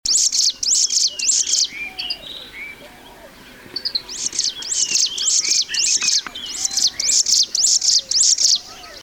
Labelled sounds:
Himalayan Prinia (Prinia crinigera)
- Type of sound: song
- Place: mukteshwar uttrakhand, India
- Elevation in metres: 2200
- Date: 2012-05-14